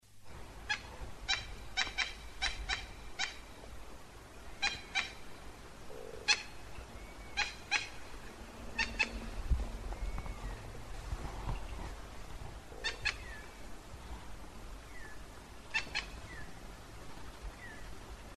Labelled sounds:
Grey-breasted Mountain Toucan (Andigena hypoglauca)
- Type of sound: call, song
- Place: Reserva Tapichalaca, Valladolid, Zamora-Chinchipe, Ecuador
- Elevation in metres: 2600
- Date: 2005-12-22 11:00